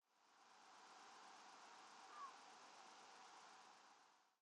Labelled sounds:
Eurasian Bittern (Botaurus stellaris)
- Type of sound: nocturnal flight call
- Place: Panazol, Haute-Vienne, Nouvelle-Aquitaine, France
- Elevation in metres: 300
- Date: 2021-08-23 22:47